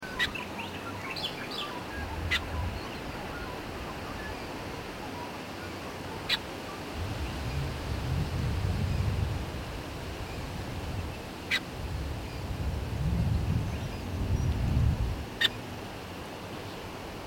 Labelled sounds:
Spotless Crake (Zapornia tabuensis)
- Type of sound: alarm call, call, song
- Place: Attwood, City of Hume, Victoria, Australia
- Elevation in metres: 80
- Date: 2021-09-27 09:00
- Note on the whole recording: A bird (or possibly two) concealed in a reed bed making a quiet 'keek' call for more than a minute then a rattling alarm call